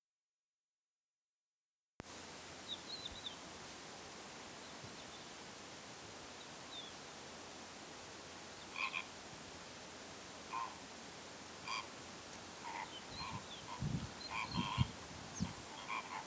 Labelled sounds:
Greater Flamingo (Phoenicopterus roseus)
- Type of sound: call
- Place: Cabanas de Tavira (near Cabanas), Tavira, Faro, Portugal
- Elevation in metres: 0
- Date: 2018-09-06 19:45